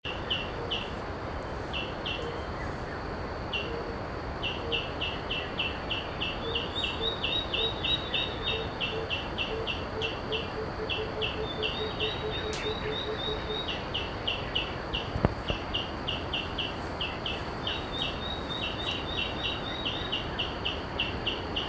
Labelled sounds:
Yellow-whiskered Greenbul (Eurillas latirostris)
- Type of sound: call
- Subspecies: latirostris
- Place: Rwenzori Mountains, Western Region, Uganda
- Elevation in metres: 2000
- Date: 2023-07-01 09:30